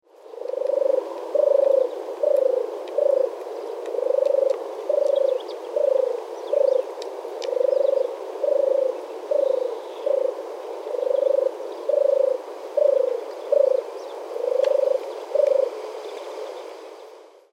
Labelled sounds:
European Turtle Dove (Streptopelia turtur)
- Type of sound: song
- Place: Goedereede, Goeree-Overflakkee, Zuid-Holland, Netherlands
- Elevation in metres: 0
- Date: 2019-07-30 07:30
- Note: 2 ex in duinen